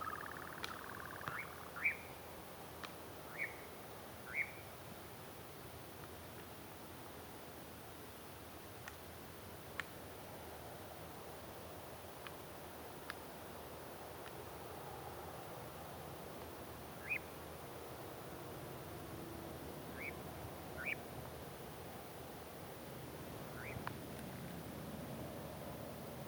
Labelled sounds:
European Nightjar (Caprimulgus europaeus)